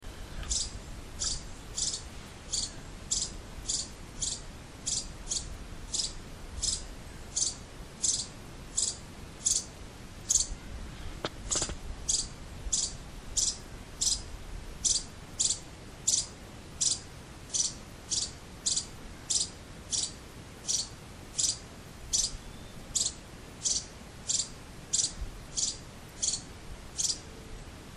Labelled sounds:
Olive Spinetail (Cranioleuca obsoleta)
- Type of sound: call
- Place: PARNA da Lagoa do Peixe, Tavares, Rio Grande do Sul, Brazil
- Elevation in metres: 0
- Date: 2011-09-21 08:00